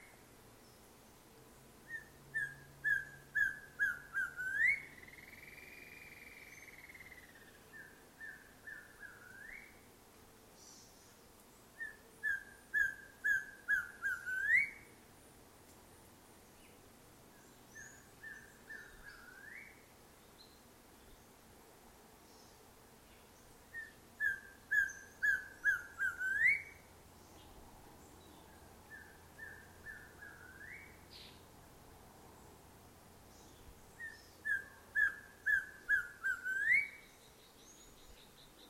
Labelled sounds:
Watkins's Antpitta (Grallaria watkinsi)
- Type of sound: song
- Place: Reserva Jorupe, Macara, Loja, Ecuador
- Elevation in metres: 680
- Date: 2011-06-01 12:11
- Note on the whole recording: Natural vocalisation. Distance to mic. 15m (nearest bird). Two countersinging. These individuals not seen